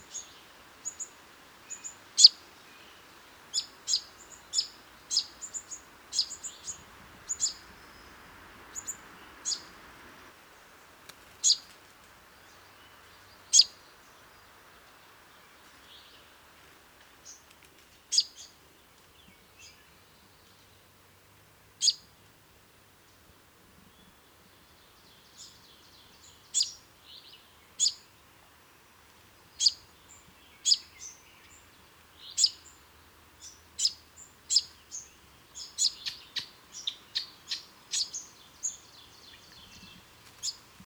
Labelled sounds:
Magnolia Warbler (Setophaga magnolia)
- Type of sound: call